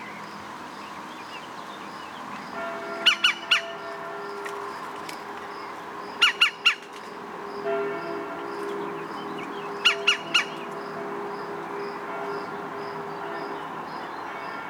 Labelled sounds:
European Green Woodpecker (Picus viridis)
- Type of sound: call